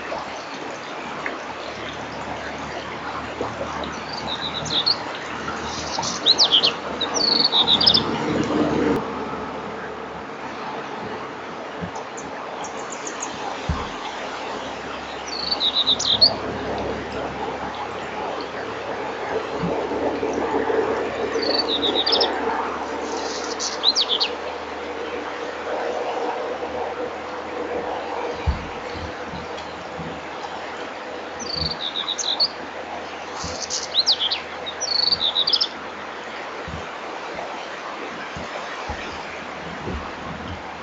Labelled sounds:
Black Redstart (Phoenicurus ochruros)
- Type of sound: song